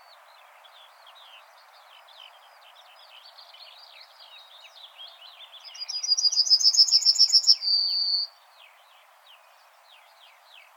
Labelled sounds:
Yellowhammer (Emberiza citrinella)
- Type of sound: song